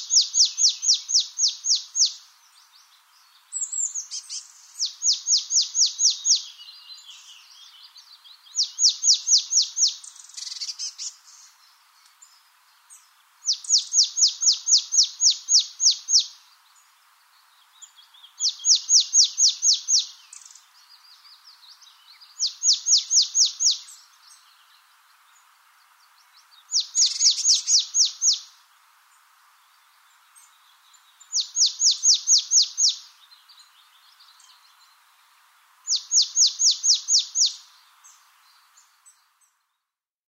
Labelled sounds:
Marsh Tit (Poecile palustris)
- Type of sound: song